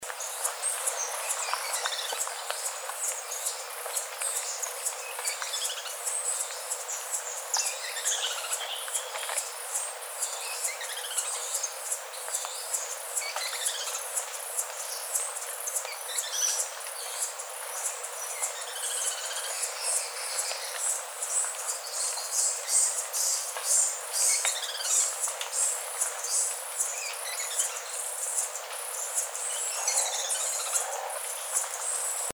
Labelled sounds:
Olive-backed Woodcreeper (Xiphorhynchus triangularis)
- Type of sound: song?
- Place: Cabañas San Isidro, Cosanga, Napo, Ecuador
- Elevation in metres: 2130
- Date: 2009-07-11 10:40
- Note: Natural quiet song-like phrases from a bird on a mossy trunk about 12m up. Part of a huge mixed flock